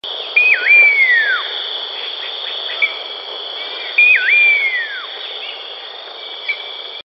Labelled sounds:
Great Eared Nightjar (Lyncornis macrotis)
- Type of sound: song
- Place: Cat Tien National Park, Cochinchina, Vietnam
- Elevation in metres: 225
- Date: 2009-02-11